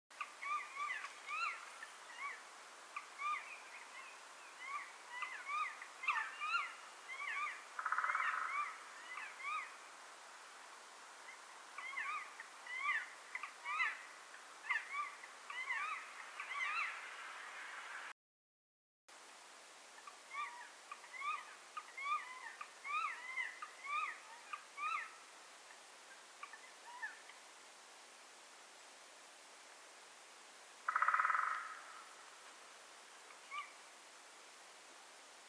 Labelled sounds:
Black Woodpecker (Dryocopus martius)
- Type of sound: call, conflict
- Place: Stolowe Mts. NP, Gmina Radków (near Radków), Powiat kłodzki, Województwo dolnośląskie, Poland
- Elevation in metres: 650
- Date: 2022-03-15 12:20